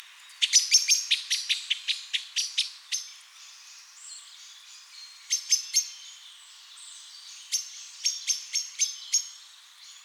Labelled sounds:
Common Blackbird (Turdus merula)
- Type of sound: call
- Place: Fontaine-le-Comte, Vienne, Nouvelle-Aquitaine, France
- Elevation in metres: 140
- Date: 2020-02-15 18:29